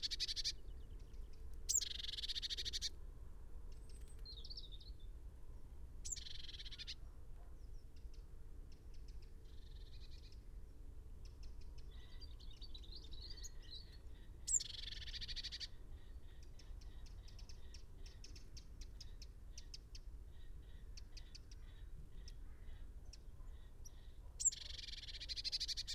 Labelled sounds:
Eurasian Blue Tit (Cyanistes caeruleus)
- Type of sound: call